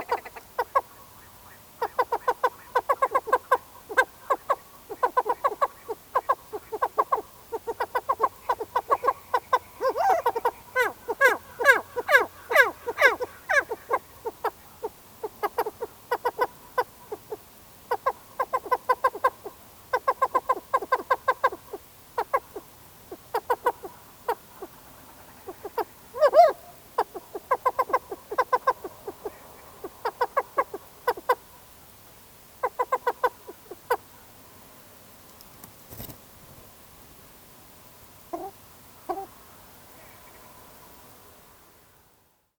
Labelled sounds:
Willow Ptarmigan (Lagopus lagopus)
- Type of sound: call